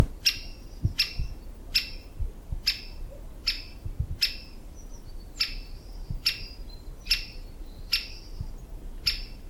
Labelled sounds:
Great Spotted Woodpecker (Dendrocopos major)
- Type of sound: call
- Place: Laakdal, Limburg, Vlaanderen, Belgium
- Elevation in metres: 40
- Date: 2017-01-22 11:20